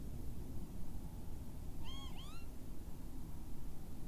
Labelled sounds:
Northern Lapwing (Vanellus vanellus)
- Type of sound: call, flight call, nocturnal flight call
- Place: Flamborough, East Riding of Yorkshire, England, United Kingdom
- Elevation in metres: 50
- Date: 2021-02-26 20:23